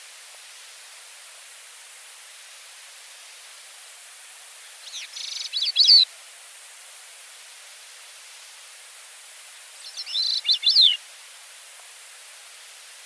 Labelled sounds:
Grey-cheeked Thrush (Catharus minimus)
- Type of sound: song